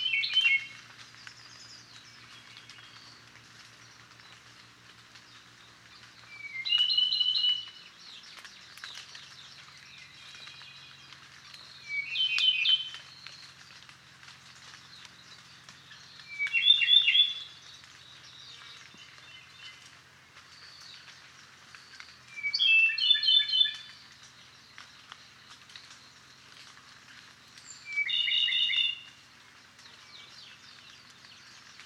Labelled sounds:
Ryukyu Robin (Larvivora komadori)
- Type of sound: song